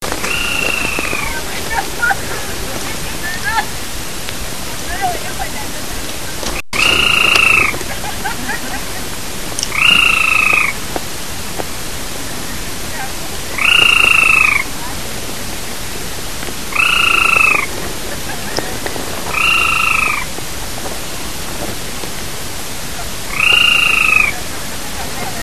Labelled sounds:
Pale-bellied Tapaculo (Scytalopus griseicollis)
- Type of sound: scolds
- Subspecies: gilesi
- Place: Filo Pamplona, Serrania de los Yariguies, Galan, Santander, 06º38’N, Colombia
- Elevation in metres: 3200
- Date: 2005-07-13 06:45
- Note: Holotype of S. g. gilesi prior to capture. With apologies for noisy background expedition participants. Ref: Donegan, T.M. & Avendaño-C., J.E. 2008. Notes on Tapaculos (Passeriformes: Rhinocryptidae) of the Eastern Andes of Colombia and Venezuelan Andes, with a new subspecies of Scytalopus griseicollis from Colombia. Ornitología Colombiana 6: 24-65